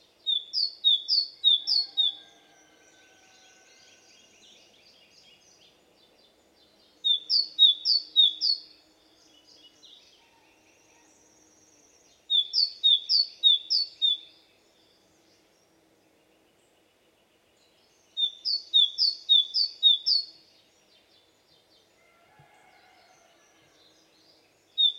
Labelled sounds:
Japanese Tit (Parus minor)
- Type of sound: song